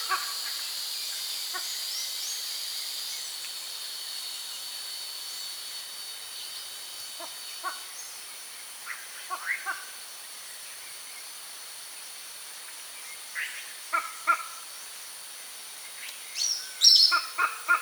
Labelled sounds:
Boat-billed Heron (Cochlearius cochlearius)
- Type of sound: call